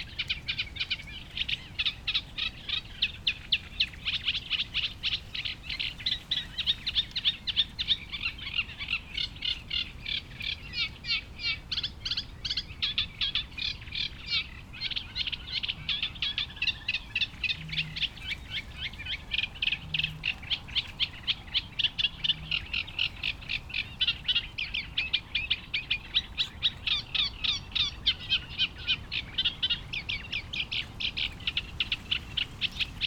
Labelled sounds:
Eurasian Reed Warbler (Acrocephalus scirpaceus)
- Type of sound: song